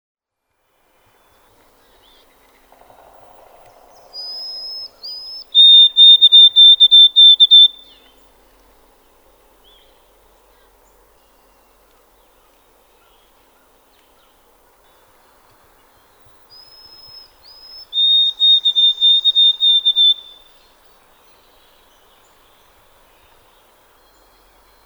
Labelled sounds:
White-throated Sparrow (Zonotrichia albicollis)
- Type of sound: song
- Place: Chase Brook Bridge, North Maine Woods, Aroostook Co., Maine, United States
- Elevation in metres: 224
- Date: 2010-05-10 8:45